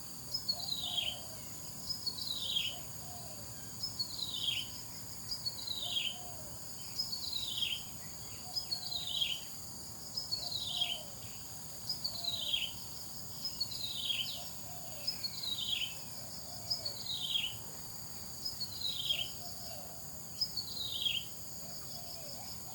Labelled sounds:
Yellow-bellied Prinia (Prinia flaviventris)
- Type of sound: song
- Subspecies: rafflesi
- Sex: male
- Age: adult
- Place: Kranji Marshes, Singapore
- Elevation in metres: 10
- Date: 2022-07-17 08:05
- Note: descending musical trill